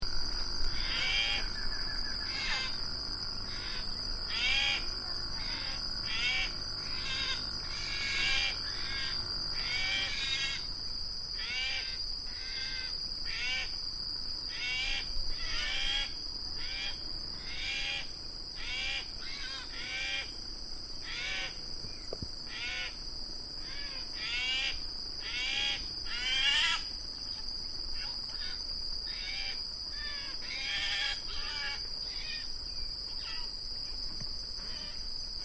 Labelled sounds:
Plush-crested Jay (Cyanocorax chrysops)
- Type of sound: call
- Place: San Javier, Rio Negro, Uruguay
- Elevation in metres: 0
- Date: 2013-03-09 15:00
- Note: Feeding flock of 5 birds passing through gallery forest. Sunny and warm